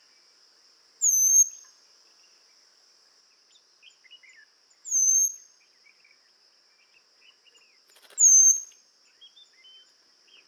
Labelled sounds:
Blue Whistling Thrush (Myophonus caeruleus)
- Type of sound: call
- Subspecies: caeruleus
- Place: Lai Chi Chong, Sai Kung, Hong Kong, China
- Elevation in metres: 20
- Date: 2021-07-16 08:30
- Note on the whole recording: Responding to another bird. Riparian evergreen secondary broadleaf woodland. 8dB NR, 12dB HP 500Hz